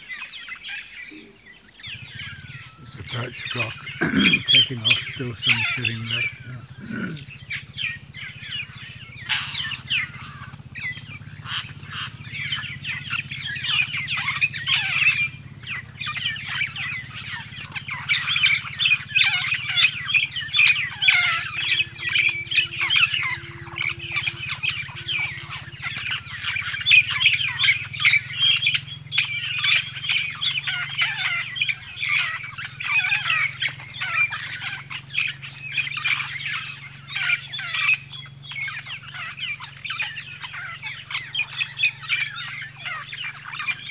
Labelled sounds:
Red-lored Amazon (Amazona autumnalis)
- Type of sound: call